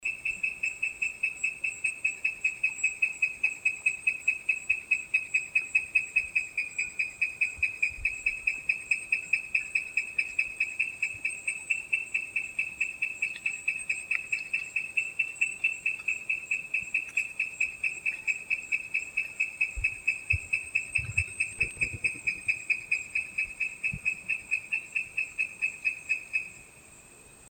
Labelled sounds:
Pelzeln's Tody-Tyrant (Hemitriccus inornatus)
- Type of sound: call
- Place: Atta stunted white-sand forest, Guyana
- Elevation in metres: 90
- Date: 2019-11-12 17:00